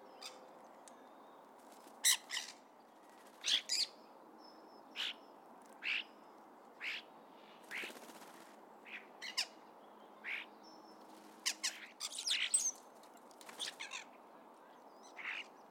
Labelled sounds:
Common Starling (Sturnus vulgaris)
- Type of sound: call